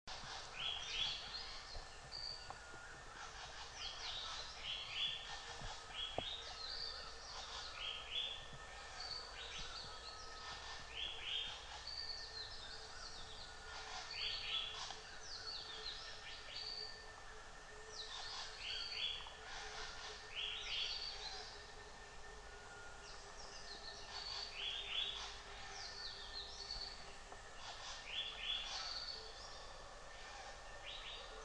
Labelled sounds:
Velvet-mantled Drongo (Dicrurus modestus)
- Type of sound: call
- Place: northern section along road, Kibale Forest, W Uganda, Uganda
- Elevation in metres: 1400
- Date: 2013-11-15 05:21
- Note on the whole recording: ID uncertain. Recording made at dawn and poor light, with no bird in sight. Upon playback of this recording, a Velvet-mantled Drongo came in closer, and it seems to be a sensible ID given the sound